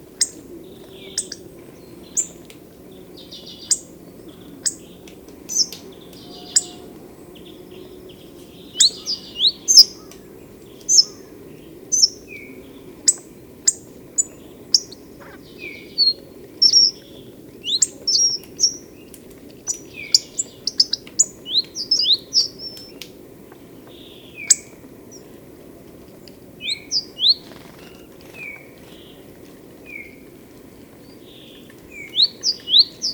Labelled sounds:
Hawfinch (Coccothraustes coccothraustes)
- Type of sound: song